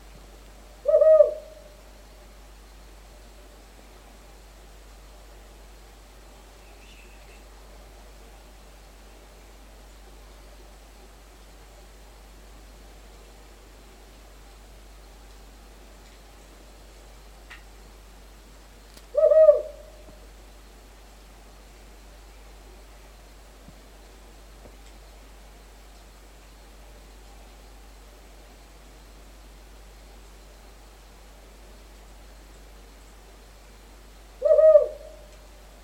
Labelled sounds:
Himalayan Owl (Strix nivicolum)
- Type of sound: call
- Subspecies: yamadae
- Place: Dasyueshan Forest Reserve, Taiwan
- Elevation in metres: 2200
- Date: 2020-02-04 09:00
- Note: Quite responsive and came in to brief playback, recording copied from video